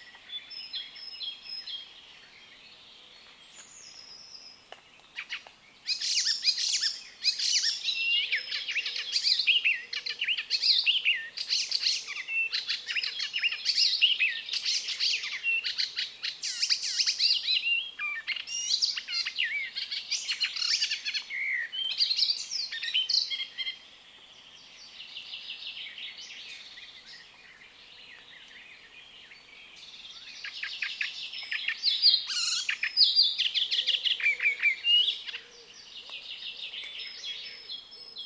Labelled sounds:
Icterine Warbler (Hippolais icterina)
- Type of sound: song